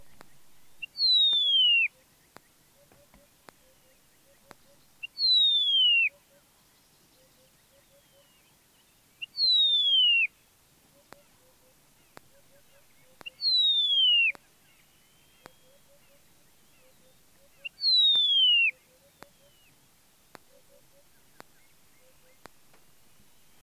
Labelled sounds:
Eastern Long-billed Lark (Certhilauda semitorquata)
- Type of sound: call
- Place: Somerset East, Western District, Eastern Cape, South Africa
- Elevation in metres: 600
- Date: 2014-10-04 09:00
- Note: Birds seen sitting and calling from the top of an ant heap